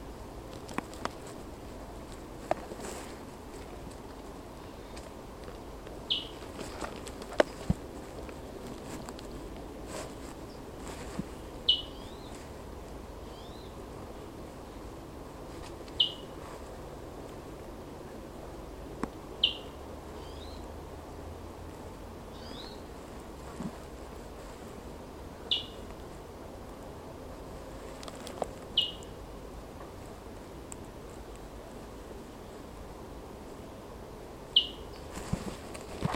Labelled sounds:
Cryptic Honeyeater (Microptilotis imitatrix)
- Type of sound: call